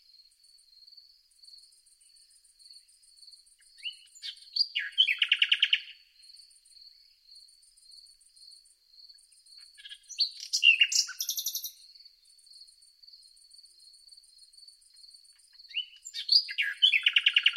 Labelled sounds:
Common Nightingale (Luscinia megarhynchos)
- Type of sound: song